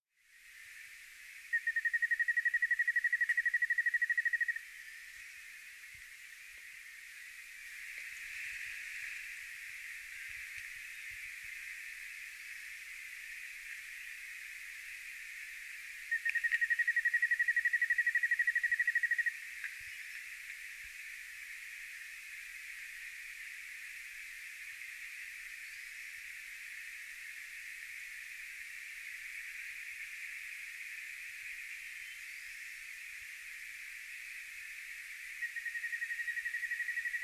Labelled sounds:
Chestnut Antpitta (Grallaria blakei)
- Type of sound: song
- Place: Carpish Tunnel, Huánuco, Peru
- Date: 2008-07-31 08:30
- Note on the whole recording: ID certainty 100%. (Archiv. tape 534 side A track 109 seq. A)